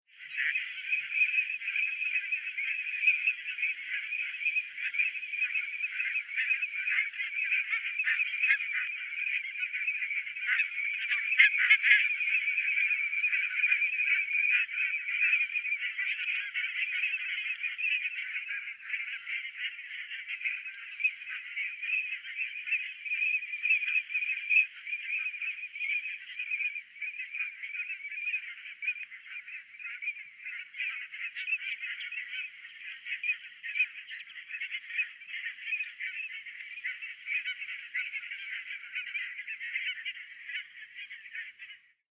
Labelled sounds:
Eurasian Teal (Anas crecca)
- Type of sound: call
- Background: (Achtergrond: Brandgans)
- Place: Westernieland, Groningen, Netherlands
- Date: 2008-02-09 16:20